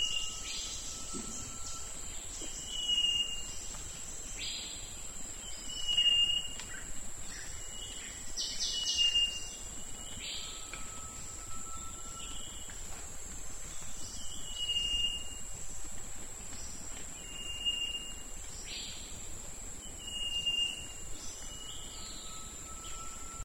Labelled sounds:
Rufous-winged Philentoma (Philentoma pyrhoptera)